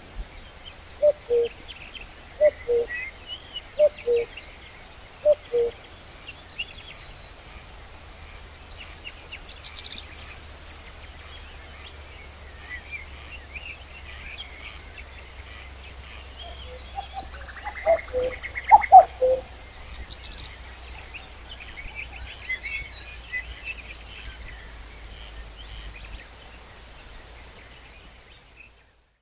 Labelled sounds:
Common Cuckoo (Cuculus canorus)